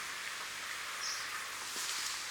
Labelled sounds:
Two-barred Warbler (Phylloscopus plumbeitarsus)
- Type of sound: call
- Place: Ulaanbaatar, Khan-Uul, Ulaanbaatar, Mongolia
- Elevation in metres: 1300
- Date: 2022-09-10 12:00